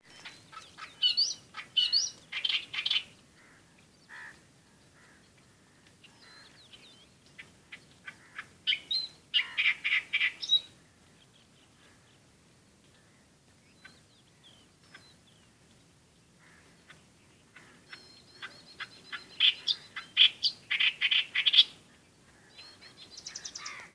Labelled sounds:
Clamorous Reed Warbler (Acrocephalus stentoreus)
- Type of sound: call, song
- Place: Navi Mumbai, Raigad, Maharashtra, India
- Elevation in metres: 0
- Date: 2016-05-11 09:00